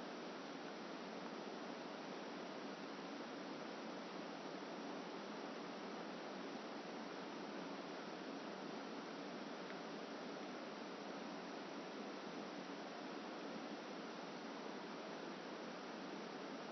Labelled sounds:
Tawny Owl (Strix aluco)
- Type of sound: song